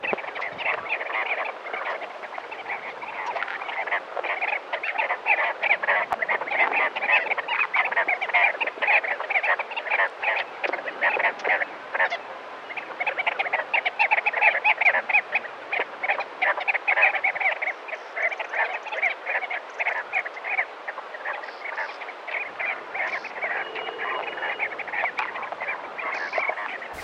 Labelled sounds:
Chestnut-bellied Sandgrouse (Pterocles exustus)
- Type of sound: flight call
- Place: Tal Chapar, Rajasthan, India
- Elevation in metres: 300
- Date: 2012-12-27 10:57
- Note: Flock of about 40-50 birds flying overhead